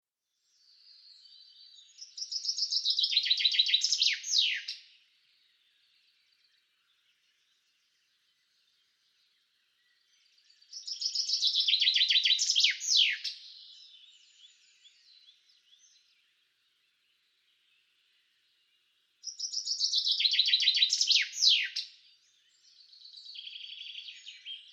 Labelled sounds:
Common Chaffinch (Fringilla coelebs)
- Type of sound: song
- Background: Winterkoning)
- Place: Fochteloerveen, Friesland, Netherlands
- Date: 2008-05-12 09:50